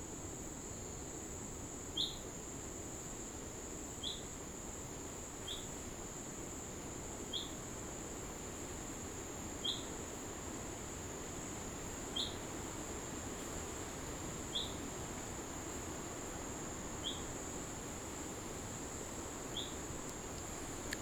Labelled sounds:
Melanesian Whistler (Pachycephala chlorura)
- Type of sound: song